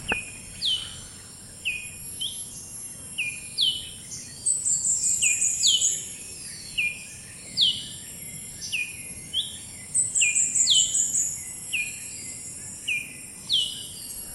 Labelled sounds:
Lesser Green Leafbird (Chloropsis cyanopogon)
- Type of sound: song
- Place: Rainforest Discovery Center, Sepilok, Sabah, Borneo, Malaysia
- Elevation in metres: 20
- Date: 2015-08-12 08:00